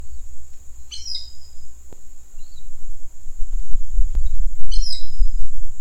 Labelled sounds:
Chestnut-eared Aracari (Pteroglossus castanotis)
- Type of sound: song
- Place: Santa Rita do Novo Destino, Goiás, Chácara Jayrson, Brazil
- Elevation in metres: 500
- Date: 2021-02-01 9:07